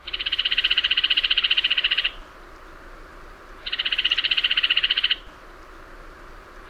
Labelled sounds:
Krüper's Nuthatch (Sitta krueperi)
- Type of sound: alarm call, call
- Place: Evkafçiftliği, Silifke, Mersin Province, Turkey
- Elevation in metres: 260
- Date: 2007-05-22 07:30